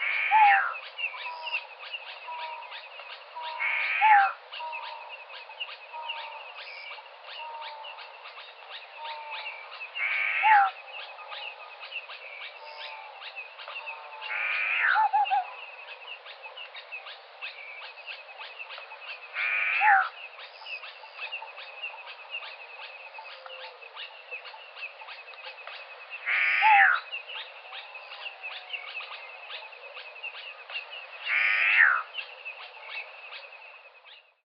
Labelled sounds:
Tropical Boubou (Laniarius major)